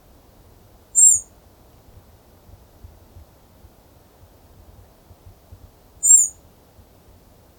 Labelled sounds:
Black-backed Tanager (Stilpnia peruviana)
- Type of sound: call
- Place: Guarau, Peruibe, Sao Paulo, Brazil
- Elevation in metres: 10
- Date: 2018-07-12 14:00